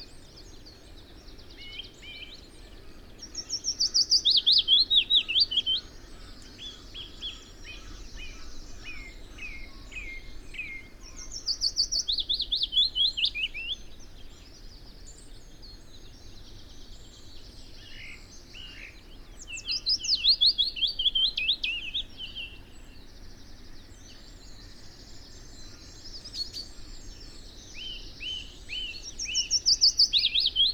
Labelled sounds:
Willow Warbler (Phylloscopus trochilus)
- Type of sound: song